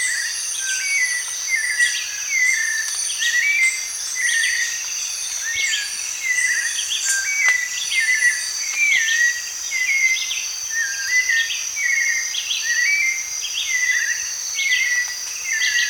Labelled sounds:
White-necked Thrush (Turdus albicollis)
- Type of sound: song